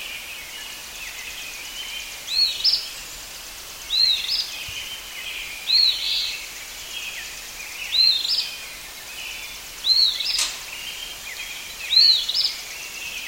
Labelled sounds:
Eastern Phoebe (Sayornis phoebe)
- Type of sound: song